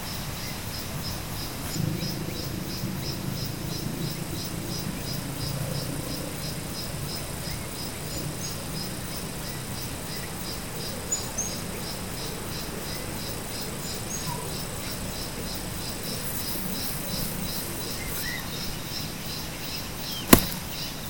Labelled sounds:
Malayan Partridge (Arborophila campbelli)
- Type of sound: call